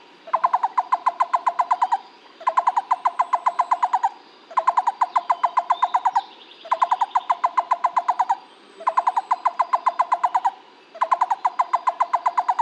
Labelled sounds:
Chinese Barbet (Psilopogon faber)
- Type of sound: song